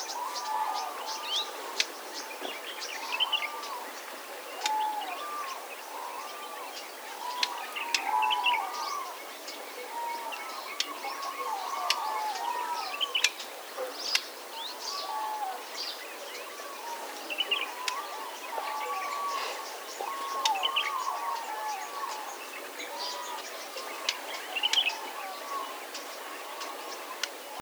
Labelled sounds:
Sykes's Warbler (Iduna rama)
- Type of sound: call
- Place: West of Chhari Lake, Kutch, Gujarat (1), India
- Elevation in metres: 10
- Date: 2014-01-22 08:16
- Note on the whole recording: Same bird as XC166156, but closer - only 2-3m from the microphone